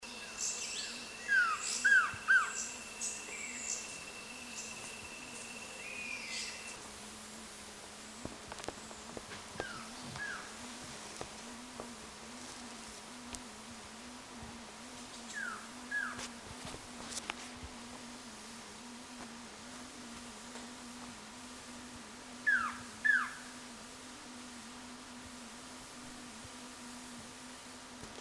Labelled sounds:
Collared Trogon (Trogon collaris)
- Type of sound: song
- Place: Rio Bravo Research Area, Orange Walk Dist., Belize
- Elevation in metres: 100
- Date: 1994-02-27